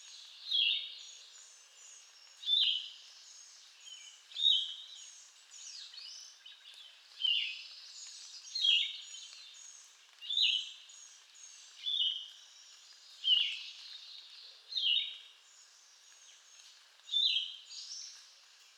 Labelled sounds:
Yellow-throated Vireo (Vireo flavifrons)
- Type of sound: song